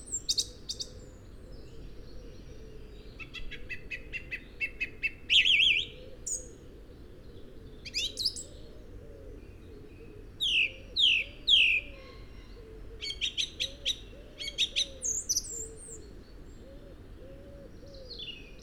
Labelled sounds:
Song Thrush (Turdus philomelos)
- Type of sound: song